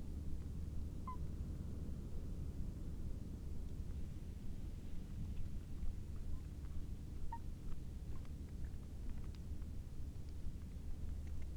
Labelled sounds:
Common Toad (Bufo bufo)
- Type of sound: advertisement call